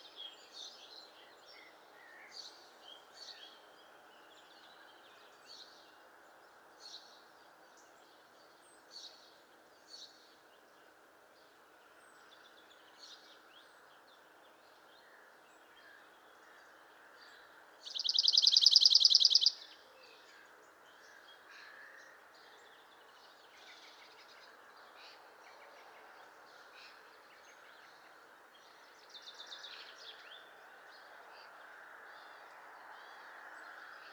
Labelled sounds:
Cirl Bunting (Emberiza cirlus)